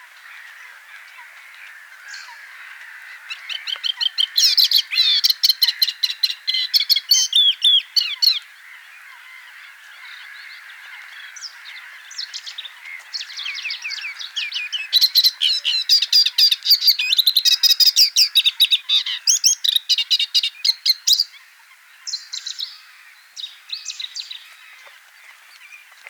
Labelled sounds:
Moustached Warbler (Acrocephalus melanopogon)
- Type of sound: song